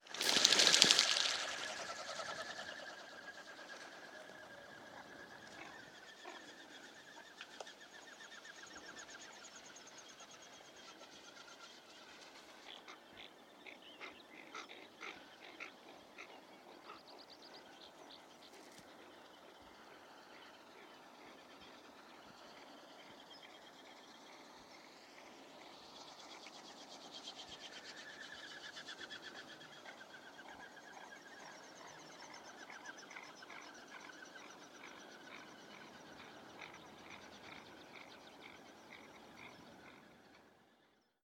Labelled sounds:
Greater Scaup (Aythya marila)
- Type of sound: flight call
- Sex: female, male
- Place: Malå Municipality, Västerbottens län, Sweden
- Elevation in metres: 380
- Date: 2020-05-25 11:00
- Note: A pair flushed from pond in swampy area. Flight calls from Common Goldeneye also heard